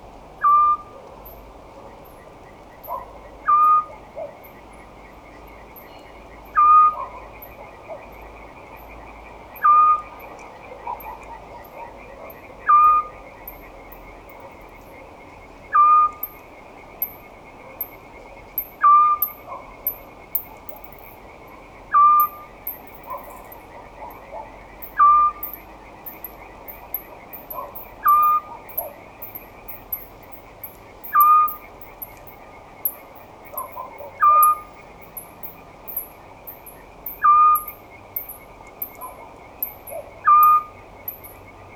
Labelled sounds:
Eurasian Scops Owl (Otus scops)
- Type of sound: song